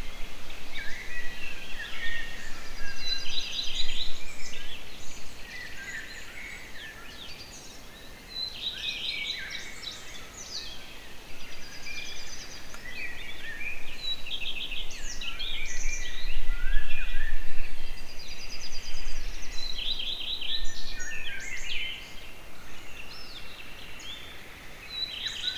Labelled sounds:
Common Redstart (Phoenicurus phoenicurus)
- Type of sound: song